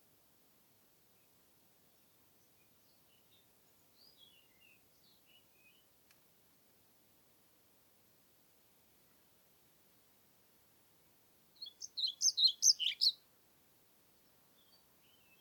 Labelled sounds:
European Pied Flycatcher (Ficedula hypoleuca)
- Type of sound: song